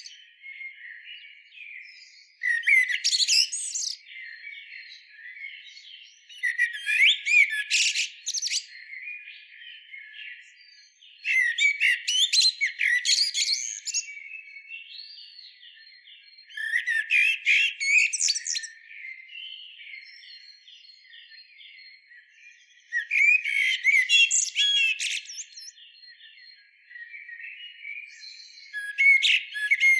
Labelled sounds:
Common Blackbird (Turdus merula)
- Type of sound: song